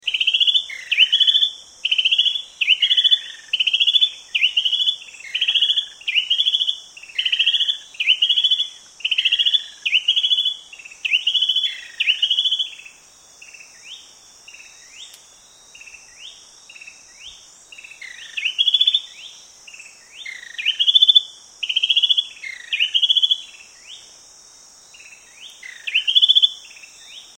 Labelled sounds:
Trilling Tailorbird (Orthotomus chloronotus)
- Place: Hamut, Baliuag, Sierra Madre Mountains, Luzon, Philippines
- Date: 2009-05-12 07:00